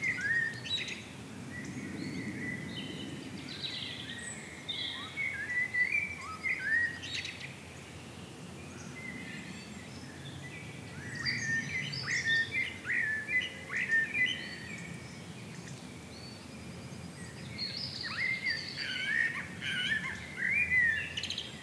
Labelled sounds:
Common Blackbird (Turdus merula)